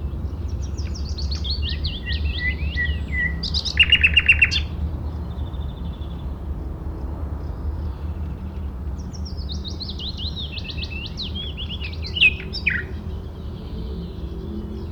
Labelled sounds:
Common Nightingale (Luscinia megarhynchos)
- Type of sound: song